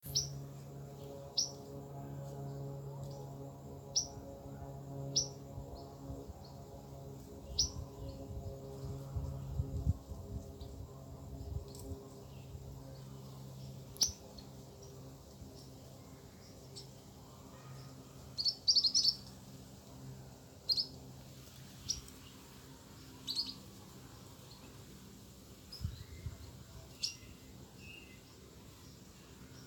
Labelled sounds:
Crimson Finch (Neochmia phaeton)
- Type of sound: call, song
- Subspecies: phaeton
- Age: adult
- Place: Rapid Creek Reserve - South (near Marrara), Darwin Municipality, Northern Territory, Australia
- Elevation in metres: 20
- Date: 2021-08-29 11:38